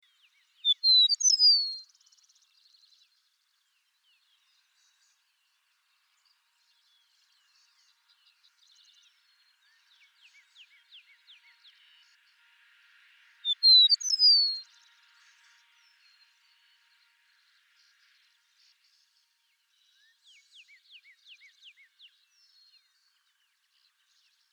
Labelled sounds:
Eastern Meadowlark (Sturnella magna)
- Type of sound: song
- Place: Tallgrass Prairie National Preserve, Chase County, Kansas, United States
- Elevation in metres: 380
- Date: 2023-05-24 06:55